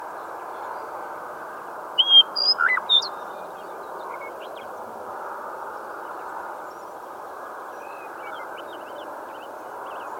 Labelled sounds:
Western Meadowlark (Sturnella neglecta)
- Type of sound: call, song
- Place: Mima Mounds, Thurston County, Washington, United States
- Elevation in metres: 70
- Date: 2019-04-17 07:09
- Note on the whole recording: Prairie habitat. Normalized -3 dB